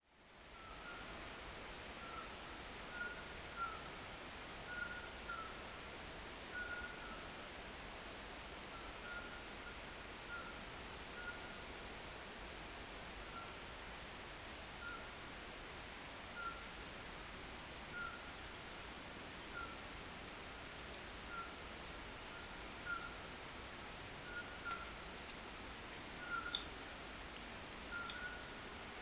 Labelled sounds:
Eurasian Pygmy Owl (Glaucidium passerinum)
- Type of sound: song
- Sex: male
- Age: adult
- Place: Dresden, Sachsen, Germany
- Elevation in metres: 260
- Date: 2022-09-11 05:53